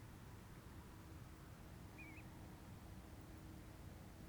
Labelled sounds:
Common Ringed Plover (Charadrius hiaticula)
- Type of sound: call
- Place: Gmina Rydzyna (near Dąbcze), leszczyński, wielkopolskie, Poland
- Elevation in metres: 90
- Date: 2019-08-27 04:00
- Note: Remote nocturnal recording at small water reservoir close to small city. Recorder Zoom H1